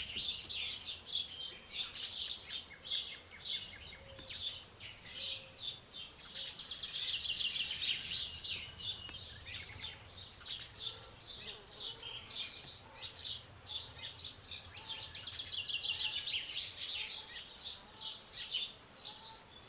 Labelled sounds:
House Sparrow (Passer domesticus)